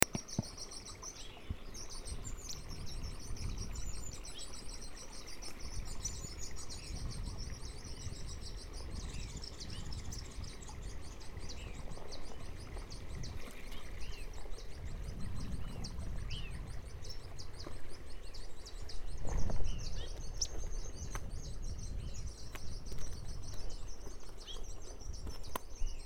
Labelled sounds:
Buff-winged Cinclodes (Cinclodes fuscus)
- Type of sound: alarm call
- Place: Río Guanacos (Vega Pérez), P.N. Los Glaciares, Santa Cruz, Argentina
- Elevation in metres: 900
- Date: 2018-12-16 00:00
- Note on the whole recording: López-Lanús (2019) Lenga Cinclodes. BLL508/22 (A)